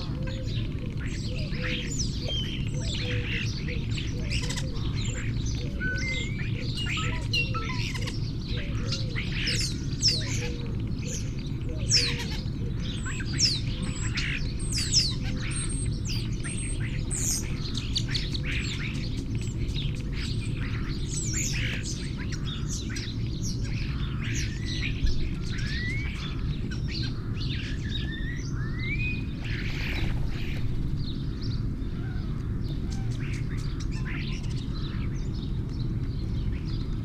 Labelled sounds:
Common Starling (Sturnus vulgaris)